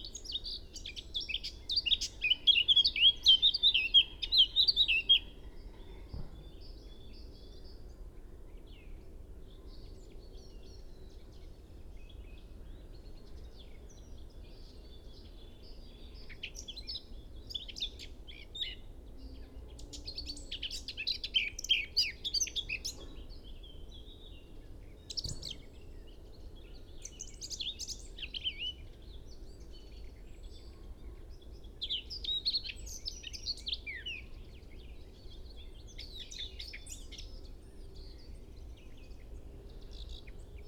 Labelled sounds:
Eurasian Blackcap (Sylvia atricapilla)
- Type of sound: song